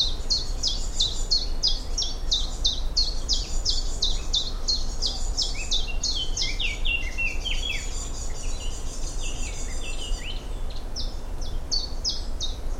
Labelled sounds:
Common Chiffchaff (Phylloscopus collybita)